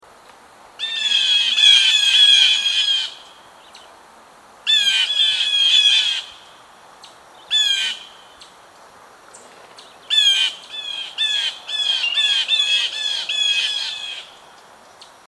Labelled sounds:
Blue Jay (Cyanocitta cristata)
- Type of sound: call
- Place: Carver Park Reserve, Carver, Minnesota, United States
- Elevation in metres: 300
- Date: 2011-08-28 08:00
- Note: small flock screaming